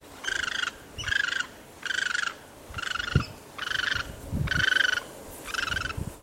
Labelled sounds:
Great Egret (Ardea alba)
- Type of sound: flight call
- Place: Estonia (Ilmatsalu), Estonia
- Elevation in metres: 40
- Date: 2016-10-11 10:00